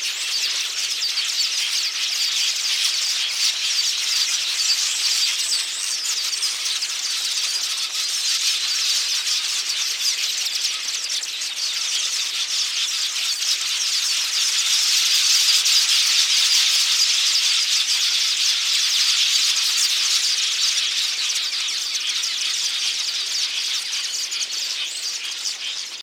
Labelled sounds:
Village Weaver (Ploceus cucullatus)